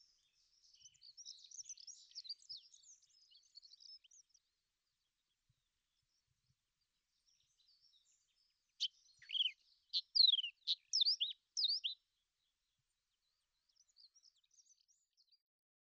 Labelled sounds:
Bluethroat (Luscinia svecica)
- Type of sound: song